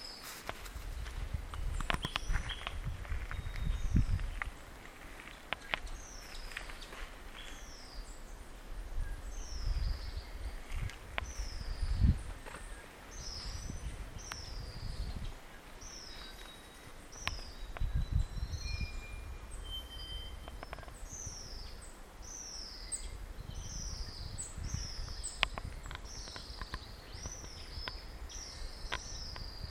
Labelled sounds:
Black-faced Solitaire (Myadestes melanops)
- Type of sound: song